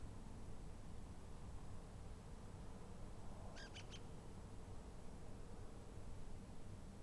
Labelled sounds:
Ring Ouzel (Turdus torquatus)
- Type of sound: call, flight call
- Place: Stiens, Leeuwarden, Friesland, Netherlands
- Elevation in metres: 0
- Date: 2022-04-13 04:49